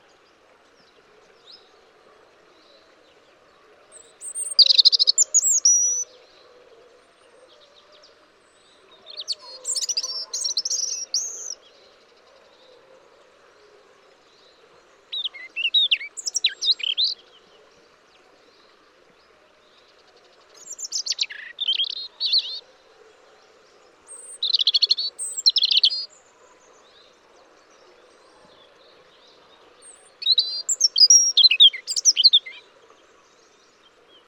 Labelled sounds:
European Robin (Erithacus rubecula)
- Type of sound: song